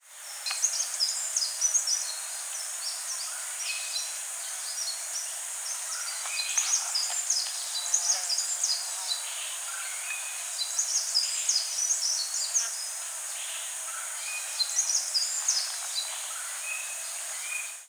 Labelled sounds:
Crimson-backed Sunbird (Leptocoma minima)
- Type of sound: call
- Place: Thattekkad Bird Sanctuary, Ernakulam, Kerala, India
- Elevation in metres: 80
- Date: 2018-01-26 08:00